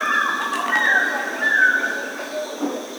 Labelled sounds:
African Fish Eagle (Haliaeetus vocifer)
- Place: Leganga, Meru, Arusha Region, Tanzania
- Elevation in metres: 1200
- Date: 2023-04-24 09:30